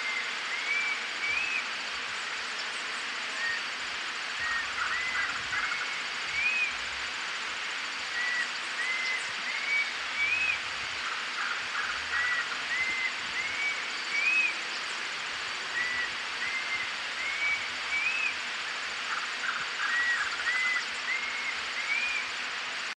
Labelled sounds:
Cinnamon Attila (Attila cinnamomeus)
- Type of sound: song